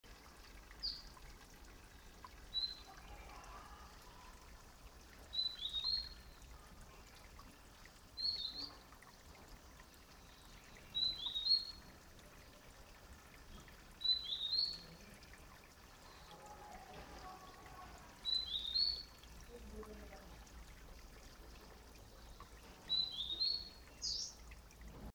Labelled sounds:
Grey-headed Canary-flycatcher (Culicicapa ceylonensis)
- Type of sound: call, song
- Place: Daunne, Nawalparasi, Nepal
- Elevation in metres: 650
- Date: 2017-03-17 11:18